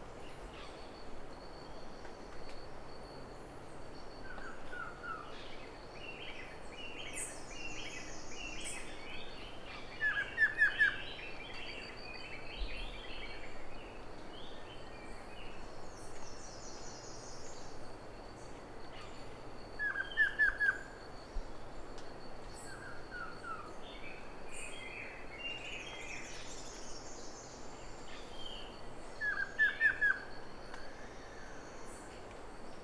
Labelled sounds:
Masked Trogon (Trogon personatus)
- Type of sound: song